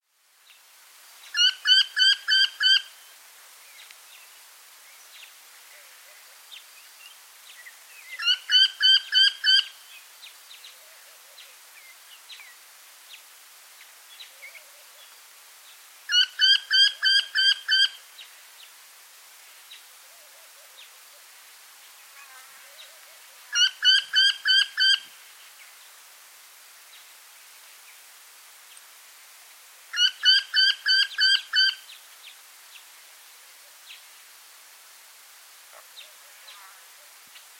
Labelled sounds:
Red-throated Wryneck (Jynx ruficollis)
- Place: Near Langholm, Bathurst district, Eastern Cape, South Africa
- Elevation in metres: 170
- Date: 2022-02-22 10:53
- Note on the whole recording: Calling from a tree near the edge of a farm garden